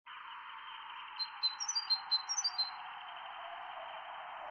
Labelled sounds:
Great Tit (Parus major)
- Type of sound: song
- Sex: male
- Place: parque del alamillo, sevilla, andalucía, Spain
- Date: 2015-04-06
- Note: Urban park with natural vegetation and two lagoons. Un parque periurbano con gran cantidad de vegetación autóptona y dos lagunas